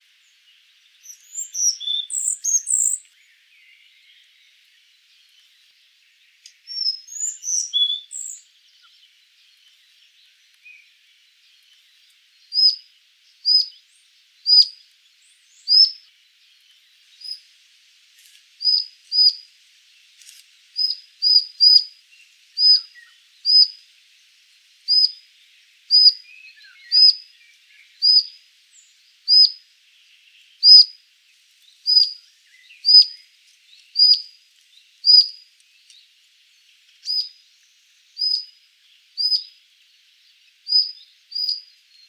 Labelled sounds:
Collared Flycatcher (Ficedula albicollis)
- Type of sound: call, song
- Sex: male
- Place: Comuna C. A. Rosetti, Județul Tulcea, Romania
- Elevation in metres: 10
- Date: 2014-05-08 16:30
- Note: Bird is perched on the canopy of a deciduous forest